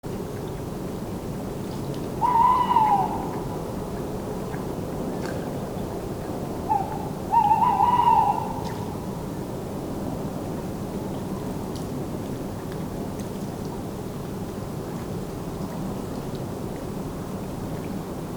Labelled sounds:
Tawny Owl (Strix aluco)
- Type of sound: call, song
- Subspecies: aluco
- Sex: female, male
- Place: Cheboksary, gorod Cheboksary, Chuvash Republic, Russian Federation
- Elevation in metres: 160
- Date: 2019-09-01 23:30